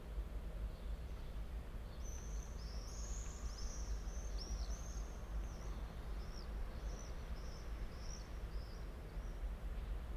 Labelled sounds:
Common Swift (Apus apus)
- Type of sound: flight call
- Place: Oviedo, Asturias, Principado de Asturias, Spain
- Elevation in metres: 400
- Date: 2020-05-03 07:30